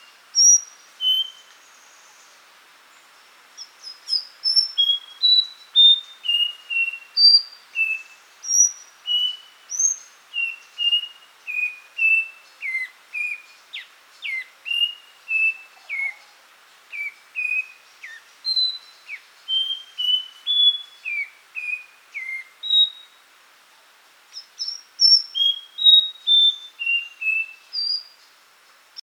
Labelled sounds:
Northern Nightingale-Wren (Microcerculus philomela)
- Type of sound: song